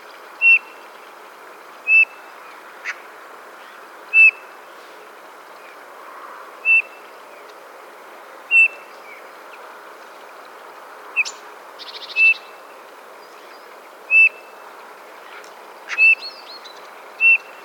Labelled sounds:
Eurasian Bullfinch (Pyrrhula pyrrhula)